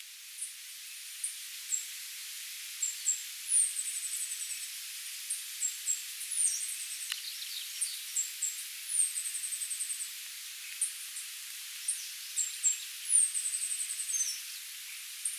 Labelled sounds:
Sao Francisco Sparrow (Arremon franciscanus)
- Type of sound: call
- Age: adult
- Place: Palmeiras, Chapada Diamantina, Bahia., Brazil
- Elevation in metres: 750
- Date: 2022-03-26 08:30
- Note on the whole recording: Calls from single individual in dense shrubs in area near stream